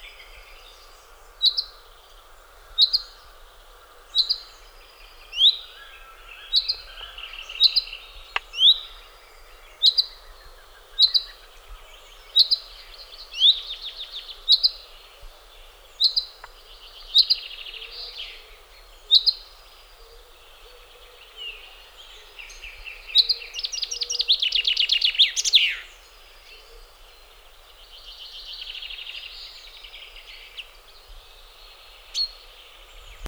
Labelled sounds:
Common Chaffinch (Fringilla coelebs)
- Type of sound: call